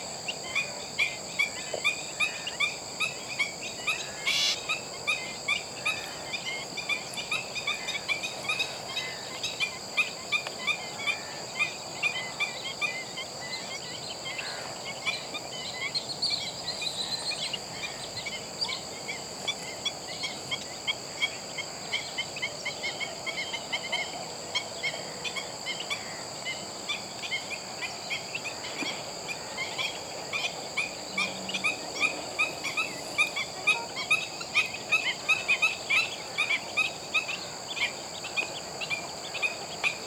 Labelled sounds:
Black-winged Stilt (Himantopus himantopus)
- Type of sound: alarm call
- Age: adult
- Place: Hanchinal, Bijapur, Karnataka, India
- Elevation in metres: 550
- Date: 2019-12-31 07:30